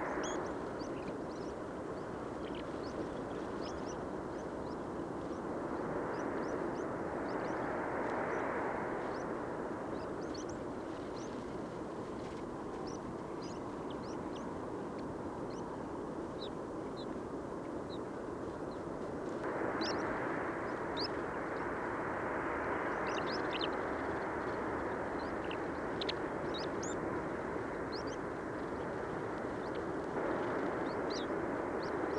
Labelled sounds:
Lapland Longspur (Calcarius lapponicus)
- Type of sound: flight call